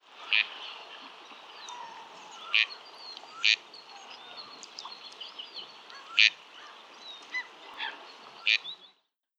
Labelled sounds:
Gadwall (Mareca strepera)
- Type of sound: call
- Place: Järnäs udde, Nordmaling Municipality, Västerbottens län, Sweden
- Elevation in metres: 10
- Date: 2021-06-20 07:00